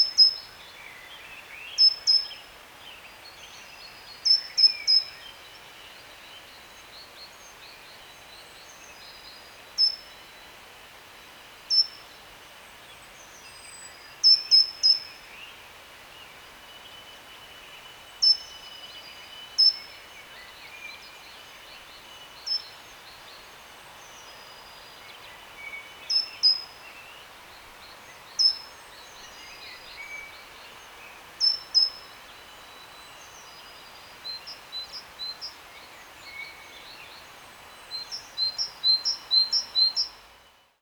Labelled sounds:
Great Tit (Parus major)